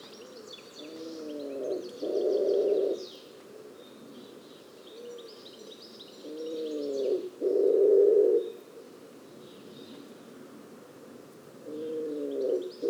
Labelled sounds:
Common Wood Pigeon (Columba palumbus)
- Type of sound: call
- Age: adult
- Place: Billericay, Essex, England, United Kingdom
- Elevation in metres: 50
- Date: 2023-07-20 05:25
- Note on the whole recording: Not visible as hidden by the foliage of the oak tree where the bird was located. It is likely the bird was on the nest but this was not visible and no search was undertaken in order to avoid disturbance